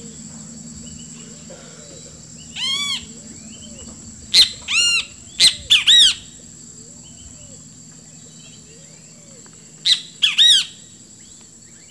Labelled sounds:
Great Kiskadee (Pitangus sulphuratus)